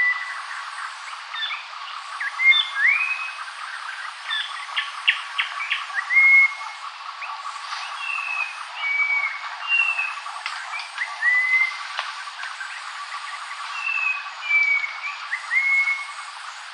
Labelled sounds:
Tanzanian Illadopsis (Illadopsis distans)
- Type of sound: song